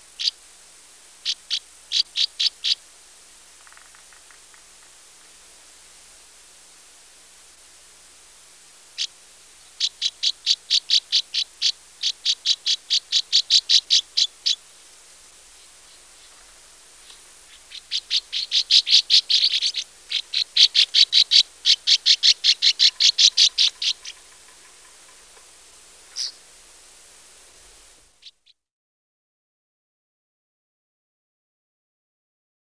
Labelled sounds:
Northern Rough-winged Swallow (Stelgidopteryx serripennis)
- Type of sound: song